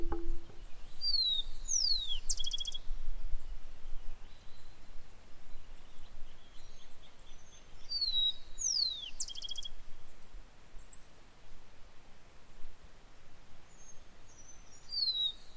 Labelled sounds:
Rufous-collared Sparrow (Zonotrichia capensis)
- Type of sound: song
- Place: Santa Rosa de Osos, Antioquia, Colombia
- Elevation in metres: 2700
- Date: 2016-04-14 07:00
- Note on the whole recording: one individual perched on terminal branches at forest edge. Recording distance was 3 meters